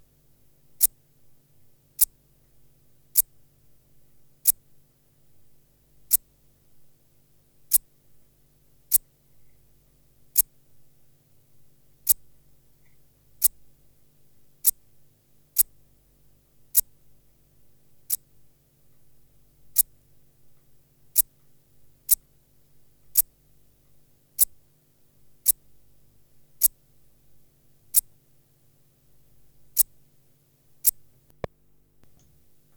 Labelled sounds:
Epirus Marbled Bush-cricket (Eupholidoptera epirotica)
- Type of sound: calling song